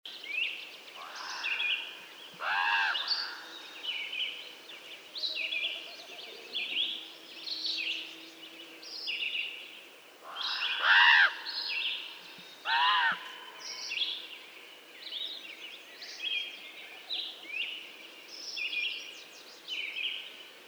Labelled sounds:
Northern Raven (Corvus corax)
- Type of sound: call
- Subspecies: principalis
- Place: near Del Rio, near Chetwynd, British Columbia, Canada
- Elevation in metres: 700
- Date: 2014-06-18 20:18
- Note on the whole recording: 1st recording of this group; interval shortened at 2:17; presumably a couple of young ravens